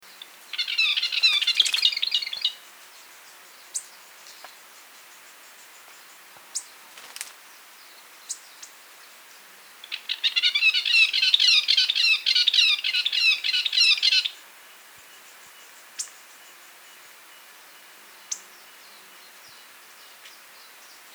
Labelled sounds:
Scarlet-bellied Mountain Tanager (Anisognathus igniventris)
- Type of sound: call, song
- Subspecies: erythrotus
- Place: Reserva Yanacocha, Volcan Pichincha, Pichincha, Ecuador
- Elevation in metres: 3500
- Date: 2013-05-04 08:43
- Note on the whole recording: Calls and song from a (presumed) pair. One bird was giving the 'tsip' calls while foraging in a fruiting tree. The other bird was singing from a stationary perch nearby, flying away at the end of the cut